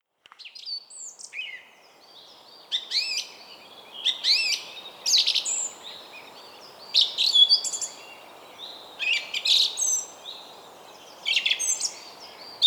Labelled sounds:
Song Thrush (Turdus philomelos)
- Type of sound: song
- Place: Vartiokylänlahti, Helsinki, Uusimaa, Finland
- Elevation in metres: 10
- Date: 2020-04-10 06:00